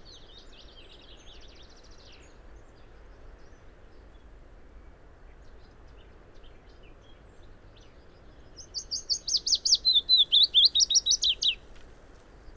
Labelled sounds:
Willow Warbler (Phylloscopus trochilus)
- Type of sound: song